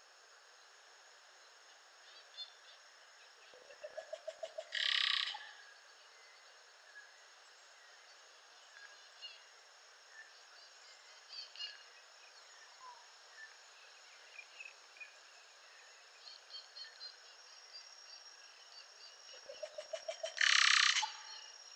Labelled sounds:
Dusky-green Oropendola (Psarocolius atrovirens)
- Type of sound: song